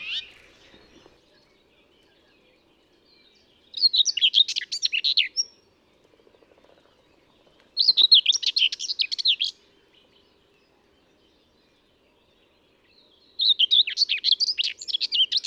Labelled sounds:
Common Whitethroat (Curruca communis)
- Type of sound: song